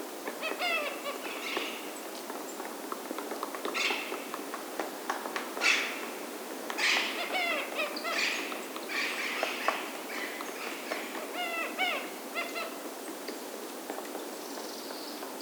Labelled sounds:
Magellanic Woodpecker (Campephilus magellanicus)